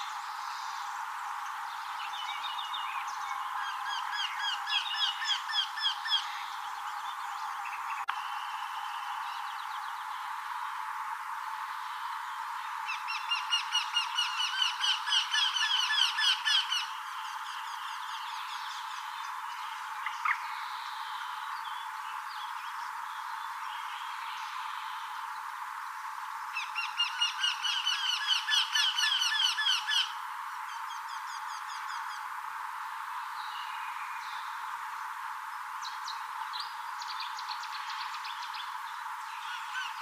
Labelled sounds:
Eurasian Wryneck (Jynx torquilla)
- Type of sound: song